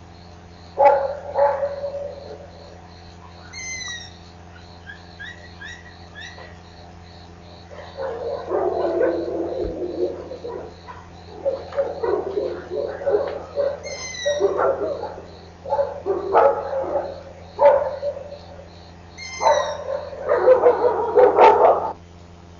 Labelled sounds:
Long-eared Owl (Asio otus)
- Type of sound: begging call